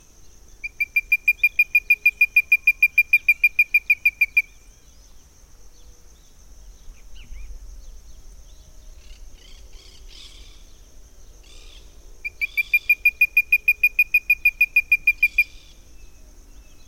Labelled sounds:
Olive-crowned Crescentchest (Melanopareia maximiliani)
- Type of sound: song
- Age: adult
- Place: Zona Granja Mariscal José Félix Estigarribia, Boquerón department, Paraguay
- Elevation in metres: 170
- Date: 2023-10-26 18:30